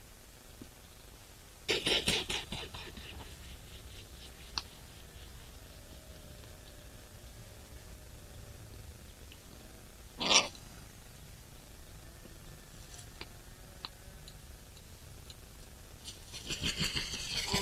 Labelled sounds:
Hooded Crow (Corvus cornix)